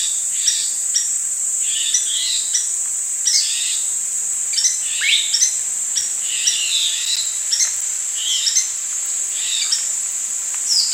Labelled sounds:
White-bellied Tody-Tyrant (Hemitriccus griseipectus)
- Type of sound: call